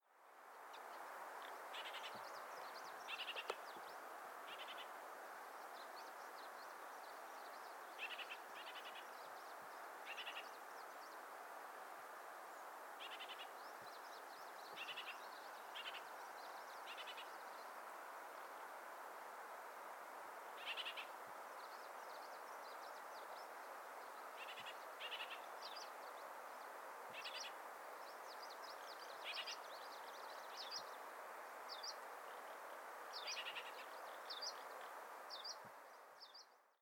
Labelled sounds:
White-winged Grosbeak (Mycerobas carnipes)
- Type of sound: call
- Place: Tyup, Issyk-Kul Region, Kyrgyzstan
- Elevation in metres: 2300
- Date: 2019-07-31 07:00